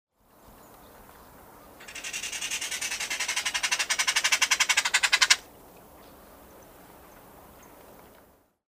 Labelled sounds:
Cactus Wren (Campylorhynchus brunneicapillus)
- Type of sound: call
- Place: Saguaro National Park (near Tucson), Pima County, Arizona, United States
- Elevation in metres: 850
- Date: 2016-12-25 08:10